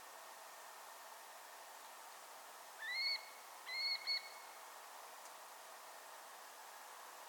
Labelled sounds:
Little Grebe (Tachybaptus ruficollis)
- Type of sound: nocturnal flight call
- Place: Coulaines, Sarthe, Pays de la Loire, France
- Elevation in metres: 50
- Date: 2021-04-11 23:00